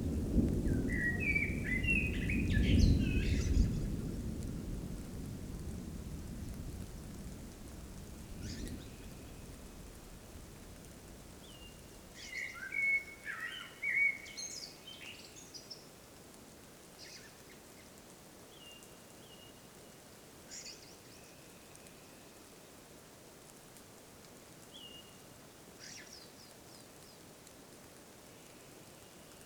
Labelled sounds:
Common Blackbird (Turdus merula)
- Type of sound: song